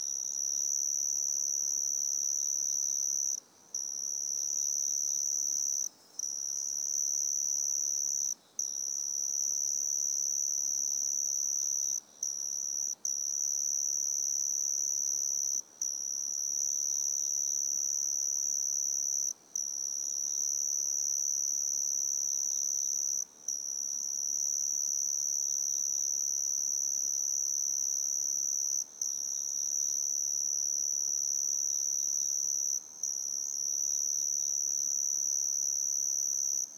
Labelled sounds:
Polionemobius taprobanense
- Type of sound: calling song